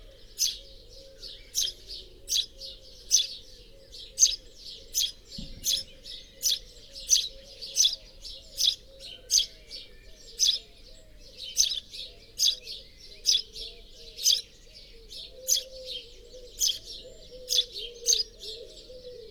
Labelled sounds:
House Sparrow (Passer domesticus)
- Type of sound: call